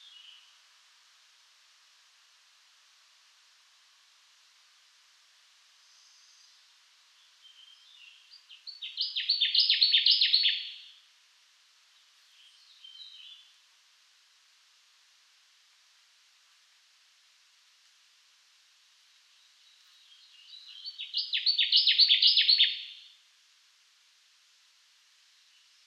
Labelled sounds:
Connecticut Warbler (Oporornis agilis)
- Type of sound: song